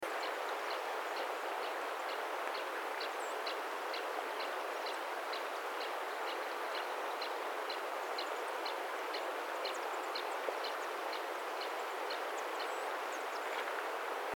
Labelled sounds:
Jalca Tapaculo (Scytalopus frankeae)
- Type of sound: song
- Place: Concepcion, Junín, Peru
- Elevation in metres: 3800
- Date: 2013-10-06 08:46
- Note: Lousy record shot, fide Gunnar Engblom. Highpass 250Hz, volume up